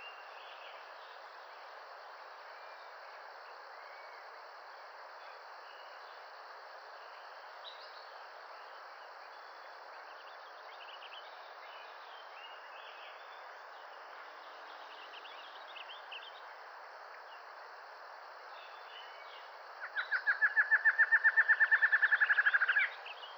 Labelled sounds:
Barred Antshrike (Thamnophilus doliatus)
- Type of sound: song